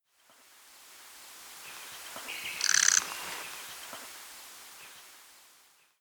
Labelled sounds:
Mistle Thrush (Turdus viscivorus)
- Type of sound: flight call
- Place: Malga San Giorgio, Lessinia, Verona, Veneto, Italy
- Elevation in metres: 1500
- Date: 2012-03-17 08:00